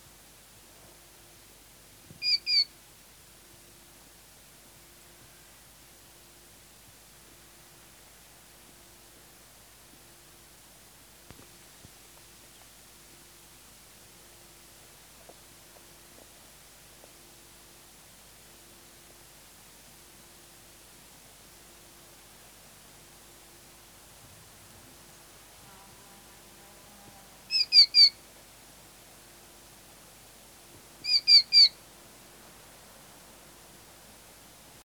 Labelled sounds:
Paramillo Tapaculo (Scytalopus canus)